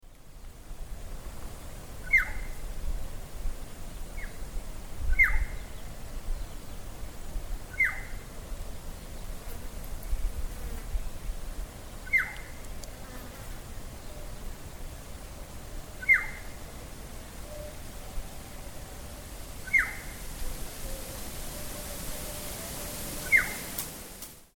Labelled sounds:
Black-headed Oriole (Oriolus larvatus)
- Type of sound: call
- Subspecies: angolensis
- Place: Gosho Park, Marondera, Zimbabwe
- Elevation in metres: 1650
- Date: 2010-11-14 11:00